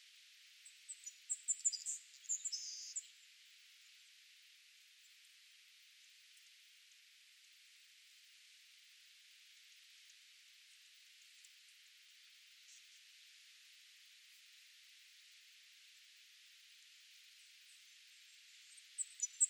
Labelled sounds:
Savannah Sparrow (Passerculus sandwichensis)
- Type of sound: song